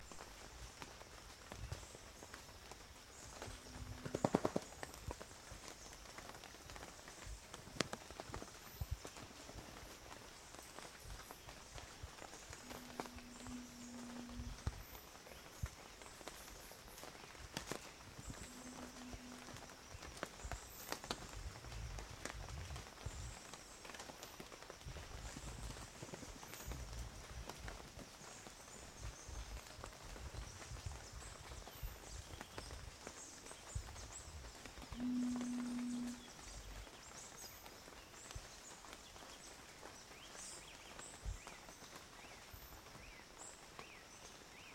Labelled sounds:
Long-wattled Umbrellabird (Cephalopterus penduliger)
- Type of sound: call
- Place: Esmeraldas: Reserva Jatun Sacha de Bilsa, Ecuador
- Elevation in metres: 550
- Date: 2009-10-02 6:10